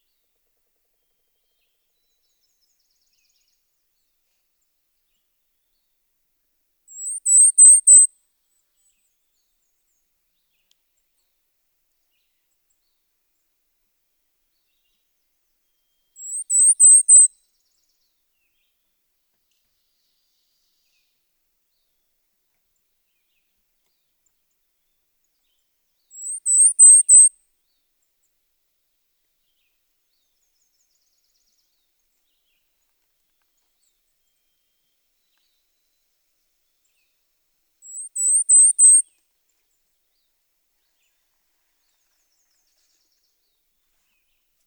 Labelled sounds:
Cape May Warbler (Setophaga tigrina)
- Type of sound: song